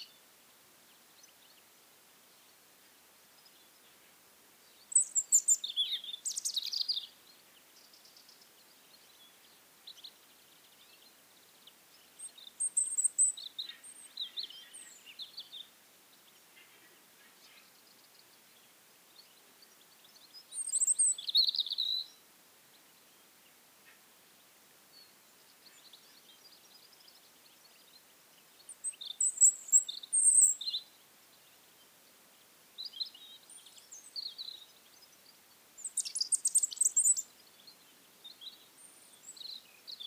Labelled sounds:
European Robin (Erithacus rubecula)